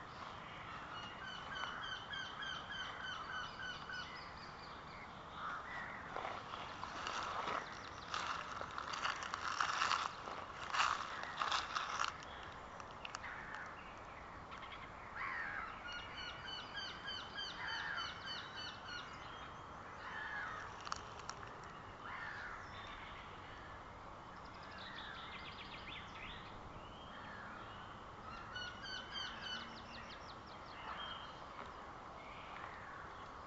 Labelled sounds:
Eurasian Wryneck (Jynx torquilla)
- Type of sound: song